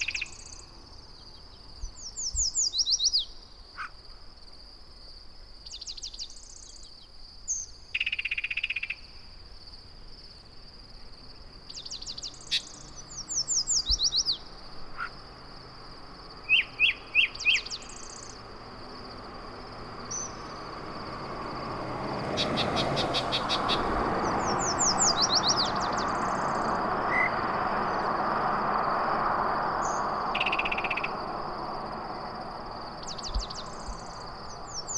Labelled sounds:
Yellow-breasted Chat (Icteria virens)
- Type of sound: song